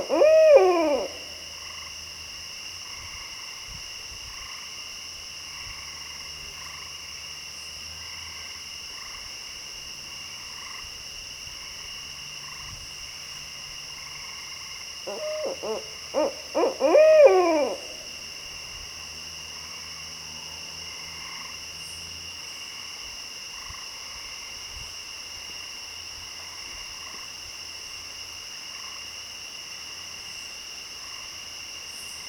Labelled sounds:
Barred Owl (Strix varia)
- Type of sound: call